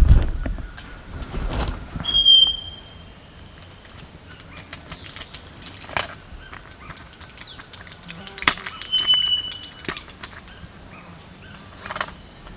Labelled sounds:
Southern Nightingale-Wren (Microcerculus marginatus)
- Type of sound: song